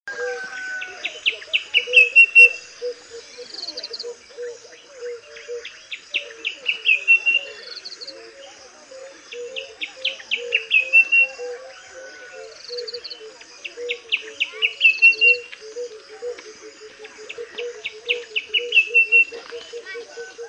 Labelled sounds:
Puvel's Illadopsis (Illadopsis puveli)
- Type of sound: song
- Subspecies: puveli
- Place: feeder road to Sushen Forest, Ghana
- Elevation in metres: 135
- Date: 2016-01-17 06:16